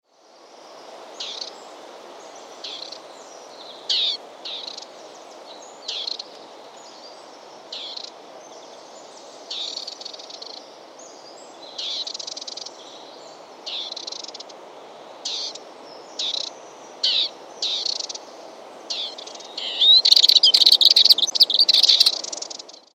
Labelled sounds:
Dartford Warbler (Curruca undata)
- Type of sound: call, song
- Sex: male
- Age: adult
- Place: Piñeiral do Con do Forno, Arousa, Galicia, Spain
- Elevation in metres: 30
- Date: 2022-04-15 10:00